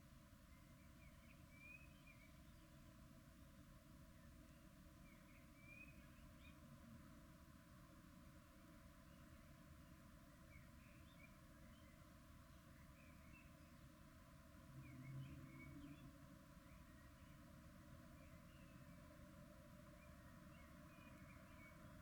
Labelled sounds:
Common Blackbird (Turdus merula)
- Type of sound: dawn song